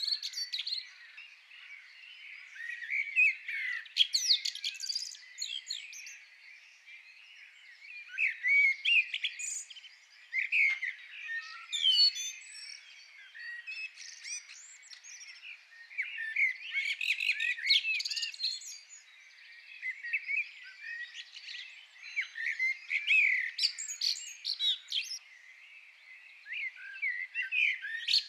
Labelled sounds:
Common Blackbird (Turdus merula)